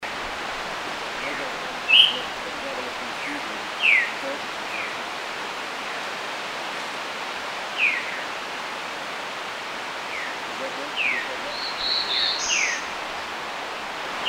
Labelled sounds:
Veery (Catharus fuscescens)
- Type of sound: call
- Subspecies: fuscescens
- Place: Alum Cave Trail, Great Smoky Mountains National Park, Sevier Co, Tennessee, United States
- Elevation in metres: 1500
- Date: 2012-06-03
- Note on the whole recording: several birds in a Rhododendron thicket